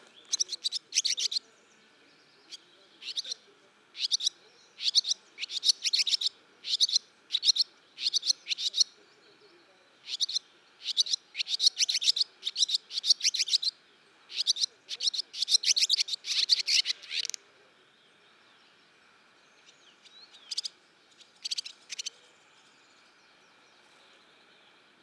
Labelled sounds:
Barn Swallow (Hirundo rustica)
- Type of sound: song
- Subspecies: tytleri
- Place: Slyudyansky District, Irkutskaya oblast', Russian Federation
- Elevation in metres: 460
- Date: 2019-06-19 06:00